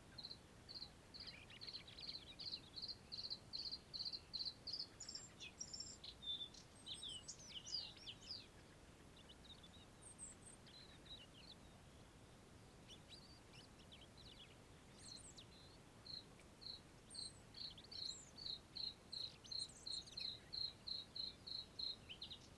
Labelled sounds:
Bluethroat (Luscinia svecica)
- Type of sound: song